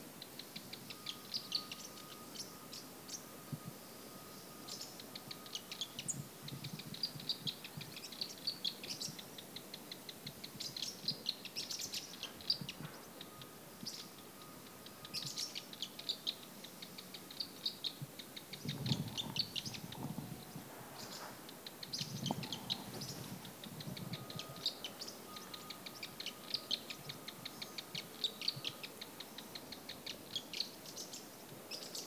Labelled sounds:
Tawny-crowned Pygmy Tyrant (Euscarthmus meloryphus)
- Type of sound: song